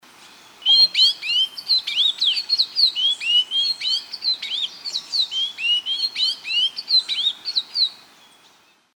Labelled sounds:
Azure-shouldered Tanager (Thraupis cyanoptera)
- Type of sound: song
- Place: Boa Nova, BA - wet forest, Brazil
- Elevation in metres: 825
- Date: 2001-11-08 08:35